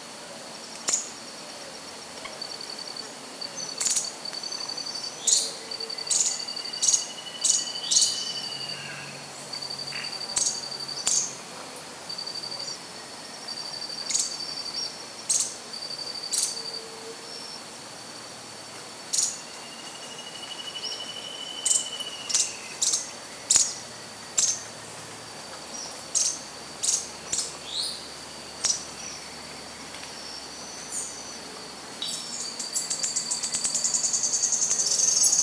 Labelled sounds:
Olive Spinetail (Cranioleuca obsoleta)